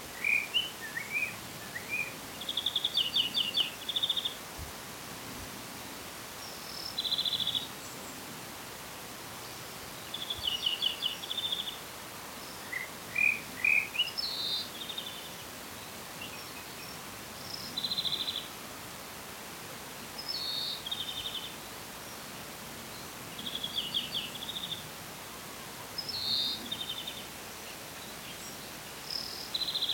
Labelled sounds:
European Greenfinch (Chloris chloris)
- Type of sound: song